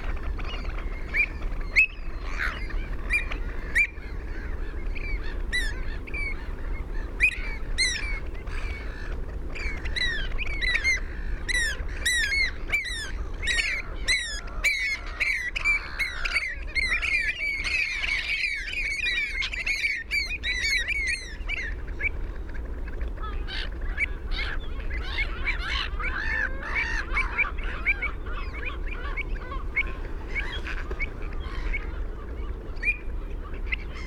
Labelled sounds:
Black-headed Gull (Chroicocephalus ridibundus)